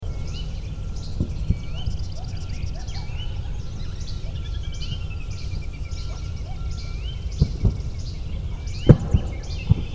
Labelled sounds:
Sora (Porzana carolina)
- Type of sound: call
- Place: Wood Buffalo (near Fort McMurray), Division No. 16, Alberta, Canada
- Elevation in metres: 260
- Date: 2013-06-24 04:00